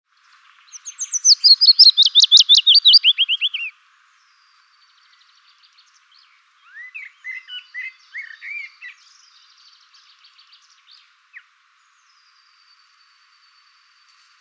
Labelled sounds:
Willow Warbler (Phylloscopus trochilus)
- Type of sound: song
- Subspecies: trochilus
- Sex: male
- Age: adult
- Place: Powiat tarnogórski, Śląskie, Poland
- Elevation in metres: 300
- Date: 2021-04-23 18:00